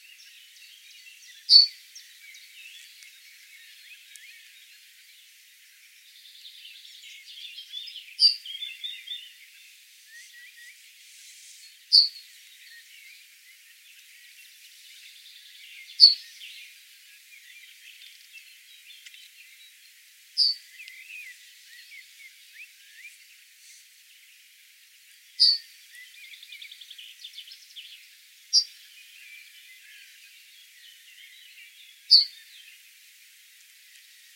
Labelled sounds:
Yellowhammer (Emberiza citrinella)
- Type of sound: call
- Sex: male
- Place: Fischbach West Felder (near Friedrichshafen), FN, Baden-Württemberg, Germany
- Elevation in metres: 400
- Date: 2015-06-14 08:30
- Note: breeding population